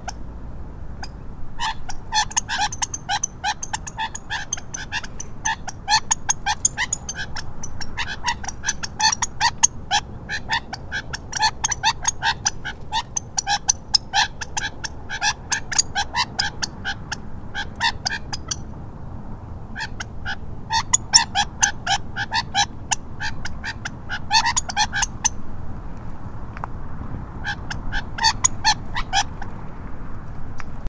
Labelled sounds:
Gambel's Quail (Callipepla gambelii)
- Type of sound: call